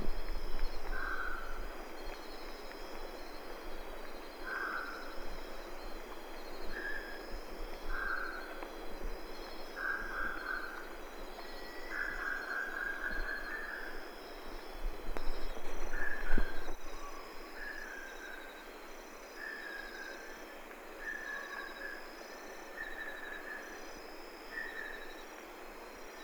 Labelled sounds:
Brown Tinamou (Crypturellus obsoletus)
- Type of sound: song